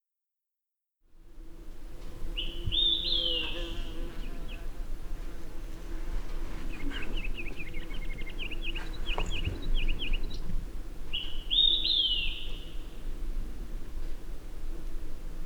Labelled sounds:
Olive-sided Flycatcher (Contopus cooperi)
- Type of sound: song
- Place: Bulkley-Nechako F (near Vanderhoof), Bulkley-Nechako, British Columbia, Canada
- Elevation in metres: 850
- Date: 2018-05-21 16:00
- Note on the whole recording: Bird not seen - some ways back in thick mixed forest